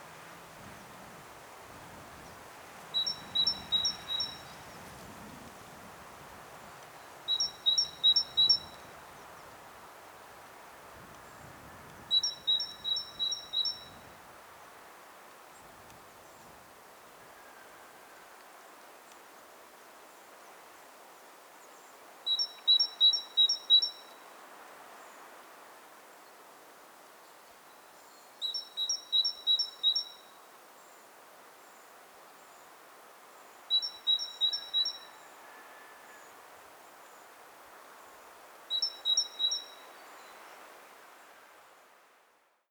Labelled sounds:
Great Tit (Parus major)
- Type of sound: song